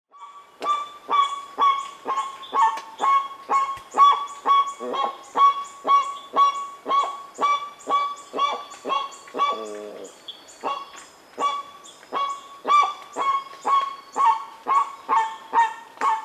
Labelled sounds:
Baudo Guan (Penelope ortoni)
- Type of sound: alarm call
- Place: Reserva Los Cedros, Imbabura, Ecuador
- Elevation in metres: 1450
- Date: 2008-06-19 15:45
- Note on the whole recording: Photo: